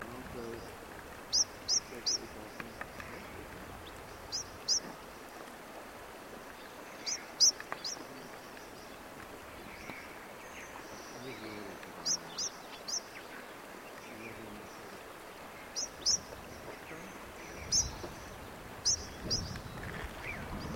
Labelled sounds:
Chinese Beautiful Rosefinch (Carpodacus davidianus)
- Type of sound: call, nocturnal flight call
- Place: Bayandalai, Ömnögovi, Mongolia
- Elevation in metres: 2100
- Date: 2017-05-22 09:00